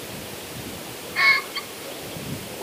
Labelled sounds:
Common Pheasant (Phasianus colchicus)
- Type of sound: song
- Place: Campiña Sur (near Llera), Badajoz, Extremadura, Spain
- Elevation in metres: 380
- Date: 2020-06-05 21:30
- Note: High-pass 250hz Noise-reduction -5db Normalized -6db